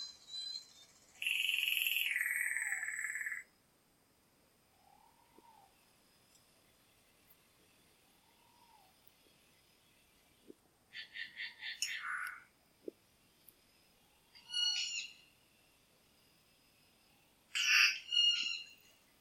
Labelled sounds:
Inca Jay (Cyanocorax yncas)